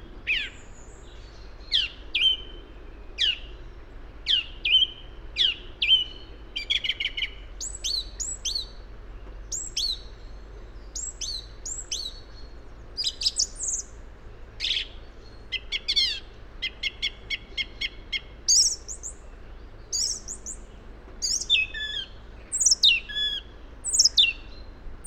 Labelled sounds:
Song Thrush (Turdus philomelos)
- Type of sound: song